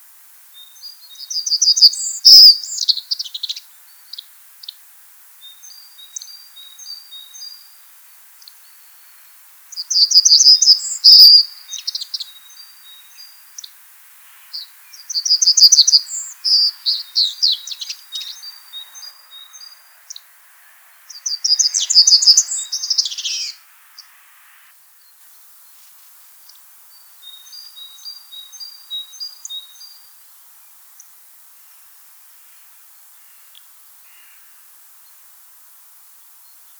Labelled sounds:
Yellowhammer (Emberiza citrinella)
- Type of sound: call, song
- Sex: male
- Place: Bibersumpf, hi. Kiefernschlag, Thaining, Landsberg/Lech, Upper Bavaria, Bavaria, Germany
- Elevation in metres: 650
- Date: 2024-02-05 08:38
- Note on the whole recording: very unusual and interesting: this male moves in a young birch area, repeatedly singing strophes (here 21), to which strange squiggles with up to 10 elements are added, after the two stretches at the end (liiii-iiieeb). Sometimes one or both stretches are omitted. The squiggles are constantly varied, no two are alike. Plastic song? Between the verses small call elements. HPF